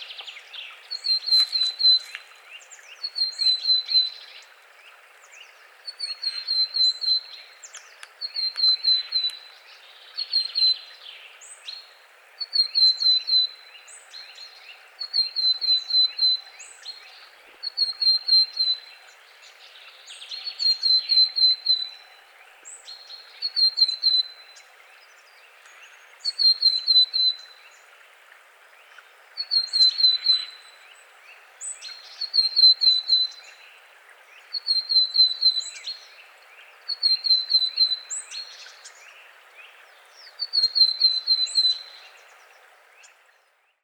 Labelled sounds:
Willow Tit (Poecile montanus)
- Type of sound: song